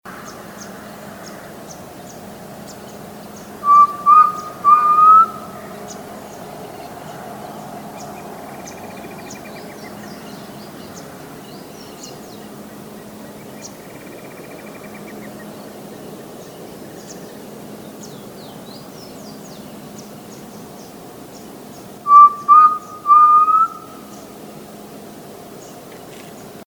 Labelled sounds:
Undulated Tinamou (Crypturellus undulatus)
- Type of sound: song
- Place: Vazante, Minas Gerais, Brazil
- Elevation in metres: 750
- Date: 2015-07-27 06:00